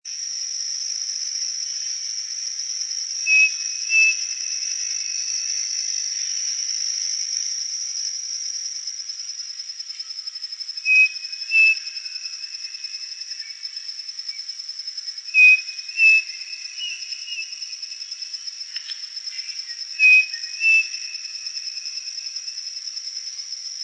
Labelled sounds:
Striped Cuckoo (Tapera naevia)
- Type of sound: call
- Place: Bocas de Anamichu, Planadas, Tolima, Colombia
- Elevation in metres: 1100
- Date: 2008-06-08 09:00
- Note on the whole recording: El mismo individuo de los registros anteriores en este día y en esta localidad